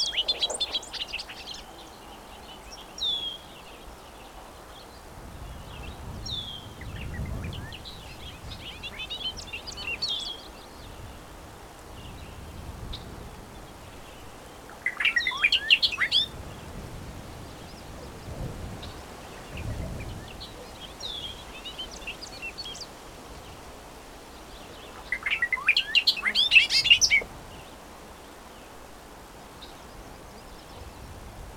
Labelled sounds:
Bobolink (Dolichonyx oryzivorus)
- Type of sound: song